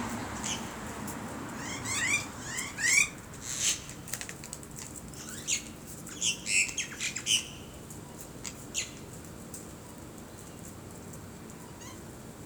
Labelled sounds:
Common Myna (Acridotheres tristis)
- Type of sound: song